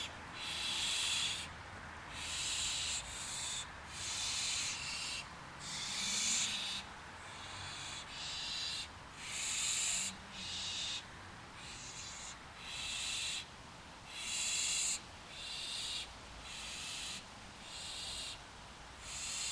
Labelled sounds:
Western Barn Owl (Tyto alba)